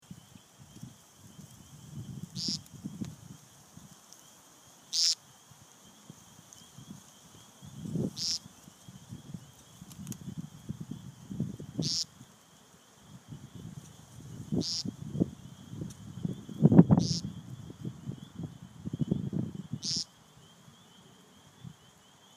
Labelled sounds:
American Woodcock (Scolopax minor)
- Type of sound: call
- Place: Tama (near Burlington), Des Moines, Iowa, United States
- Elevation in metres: 220
- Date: 2016-04-18 19:30
- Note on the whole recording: This was one of at least two birds calling and doing flight displays from the middle of a large stand of tall grass prairie surrounded by timber and hedgerow. The bird calling in the recording was approximately 15-20 ft away. It had been incredibly still all day and about 5 minutes prior to the recording the wind picked up significantly, heralding an incoming storm